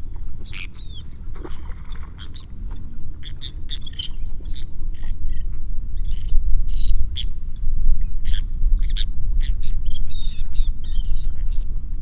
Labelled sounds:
Cabot's Tern (Thalasseus acuflavidus)
- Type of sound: flight call